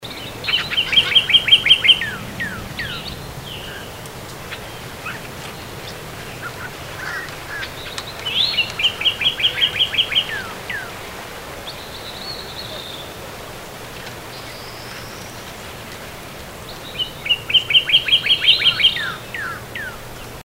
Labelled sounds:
Northern Cardinal (Cardinalis cardinalis)
- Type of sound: song
- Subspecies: floridanus
- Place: Honeymoon Island State Park, Dunedin, Pinellas, Florida, United States
- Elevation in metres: 0
- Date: 2013-04-14 09:00